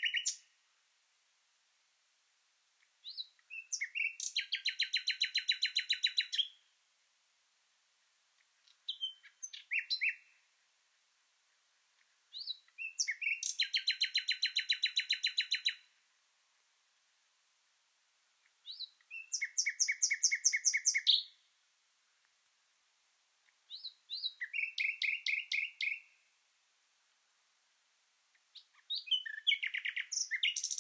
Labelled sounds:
Common Nightingale (Luscinia megarhynchos)
- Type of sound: song